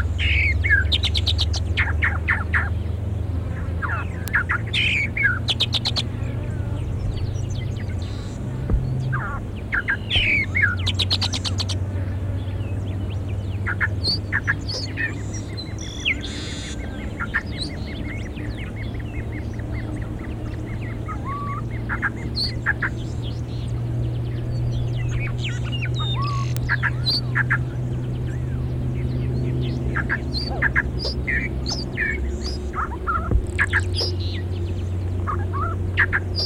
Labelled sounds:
Long-tailed Mockingbird (Mimus longicaudatus)
- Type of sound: song